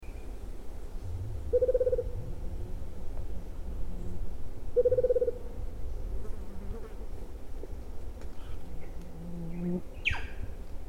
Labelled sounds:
Rufous-capped Motmot (Baryphthengus ruficapillus)
- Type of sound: song
- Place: Forestal Belga (Cruce Caballero), San Pedro, Misiones, Argentina
- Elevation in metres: 420
- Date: 2019-10-19 08:00
- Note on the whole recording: BLL535-05 "AVES ARGENTINAS/AOP Inventario Fauna"